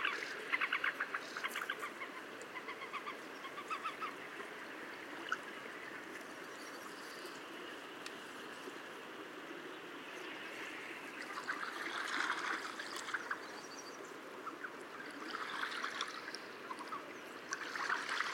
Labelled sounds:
Horned Grebe (Podiceps auritus)
- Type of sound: display